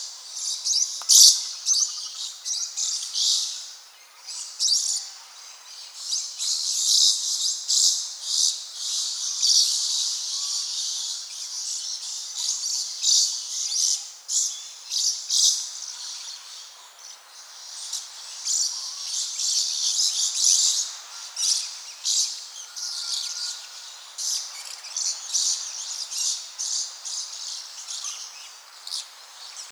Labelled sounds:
Cardinal Lory (Pseudeos cardinalis)
- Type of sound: flight call